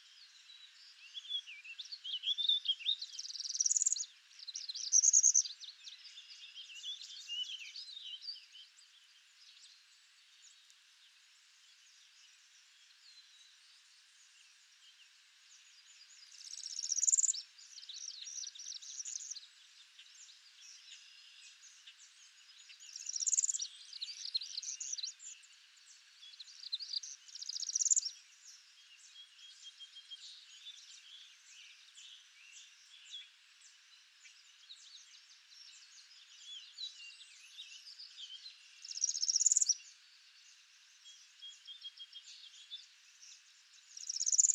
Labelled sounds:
Northern Parula (Setophaga americana)